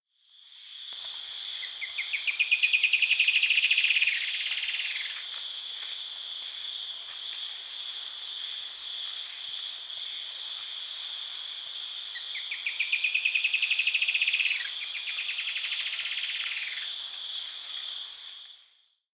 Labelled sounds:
Pygmy Antwren (Myrmotherula brachyura)
- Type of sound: song
- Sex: female, male
- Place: AM-354, Km 18, Careiro, Amazonas, Brazil
- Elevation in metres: 40
- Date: 2019-03-26 07:50
- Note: Terra firme, forest floor. Male and female duetting